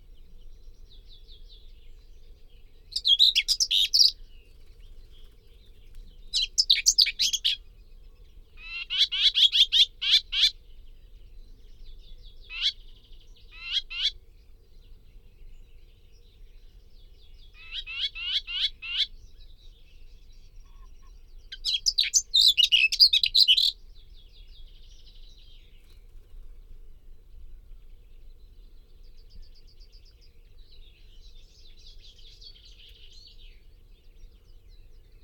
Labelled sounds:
Common Whitethroat (Curruca communis)